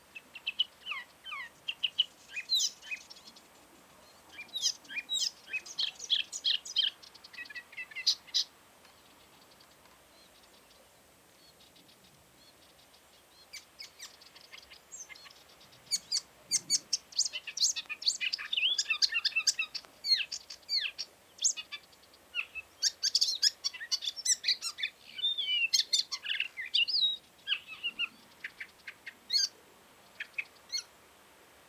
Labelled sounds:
Icterine Warbler (Hippolais icterina)
- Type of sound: song
- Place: Arrondissement d'Arles (near Arles), Bouches-du-Rhône, Provence-Alpes-Côte d'Azur, France
- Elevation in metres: 0
- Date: 2023-05-22 14:00